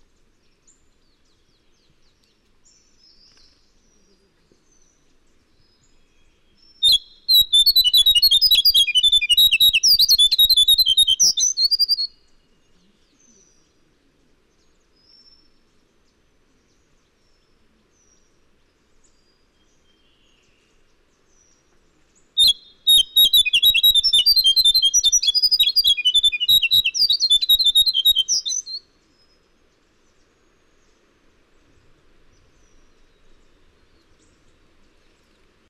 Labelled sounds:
Rusty-bellied Shortwing (Brachypteryx hyperythra)
- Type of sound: song